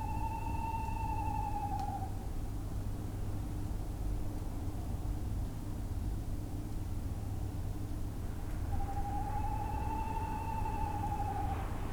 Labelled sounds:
Tawny Owl (Strix aluco)
- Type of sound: call